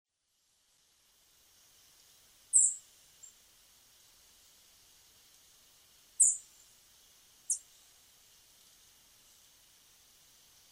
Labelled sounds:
Blue Dacnis (Dacnis cayana)
- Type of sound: call
- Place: Parque Nacion Iguazu (entrada Garganta del Diablo), Misiones, Argentina
- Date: 2003-03-17